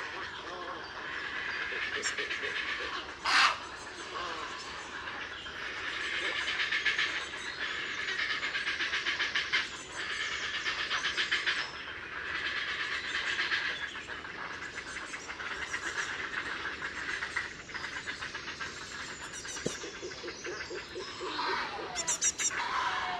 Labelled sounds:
Grey Heron (Ardea cinerea)
- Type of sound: call